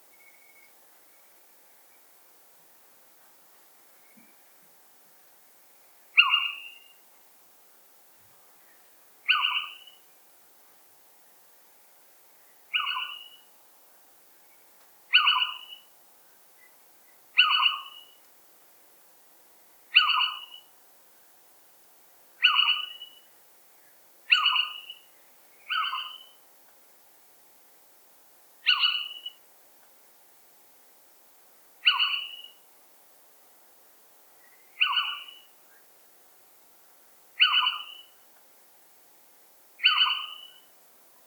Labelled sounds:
Little Owl (Athene noctua)
- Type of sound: song